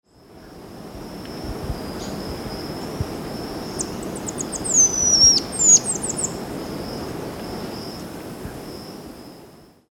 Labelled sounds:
Montane Woodcreeper (Lepidocolaptes lacrymiger)
- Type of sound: song
- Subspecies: aequatorialis
- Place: Carchi: Chilma, Ecuador
- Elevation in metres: 2100
- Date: 2002-03-07 15:00